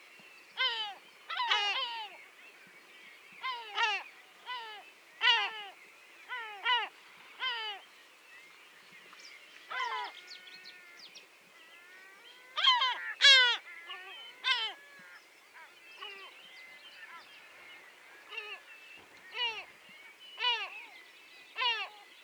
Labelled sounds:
Yellow-legged Gull (Larus michahellis)